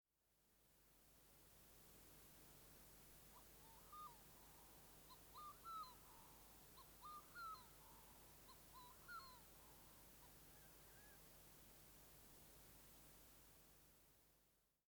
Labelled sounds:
Manx Shearwater (Puffinus puffinus)
- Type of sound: nocturnal flight call
- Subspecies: puffinus
- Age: adult
- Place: Rùm, Highland Council, Scotland, United Kingdom
- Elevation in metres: 10
- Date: 2021-08-20 03:39